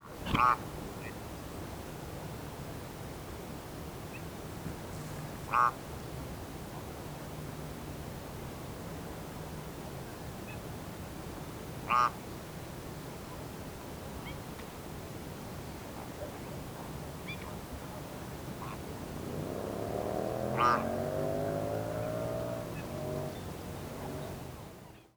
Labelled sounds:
Greater Flamingo (Phoenicopterus roseus)
- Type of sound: call
- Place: Castro Marim (near Vila Real de Santo António), Castro Marim, Faro, Portugal
- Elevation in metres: 0
- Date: 2019-10-25 17:35